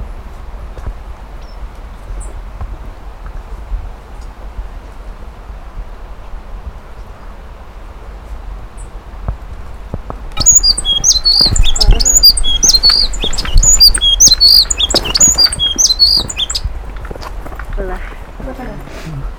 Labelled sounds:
Timberline Wren (Thryorchilus browni)
- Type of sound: song